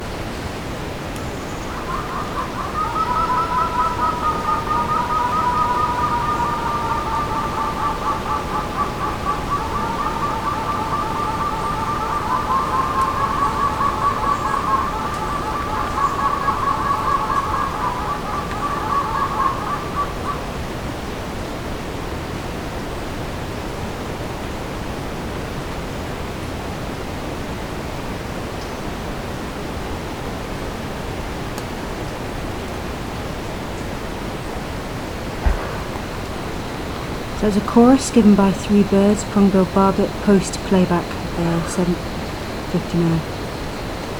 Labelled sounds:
Prong-billed Barbet (Semnornis frantzii)
- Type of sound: song
- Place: Las Nubes and NP trail, Panama
- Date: 2009-08-19
- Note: track T2280